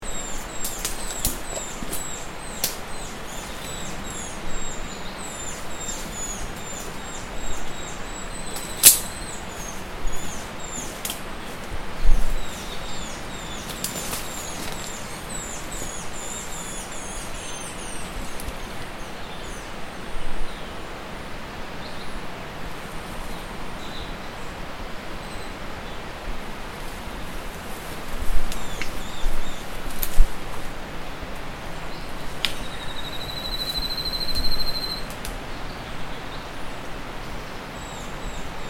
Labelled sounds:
Cinnamon Becard (Pachyramphus cinnamomeus)
- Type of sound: call, song
- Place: Liborina, Antioquia, Colombia
- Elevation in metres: 440
- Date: 2017-06-19 16:30
- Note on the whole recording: Same breeding pair as XC414906, but again recorded in the afternoon, almost exactly in the same place, very nice!!. in this case male was flying constantly behind the female probably, this and the other cuts are part of the sexual dysplay?? not information I found in literature, and It seems that the recordings of the breeding pair are quite similar to other recordings of the species in Ecuador, But no behavioural data associated with these recordings to do comparisons. Recording distance was 5 meters. Also in forest interior and understory as in the morning